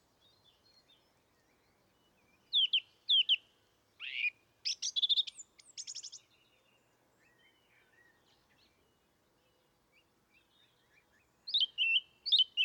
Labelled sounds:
Song Thrush (Turdus philomelos)
- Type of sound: song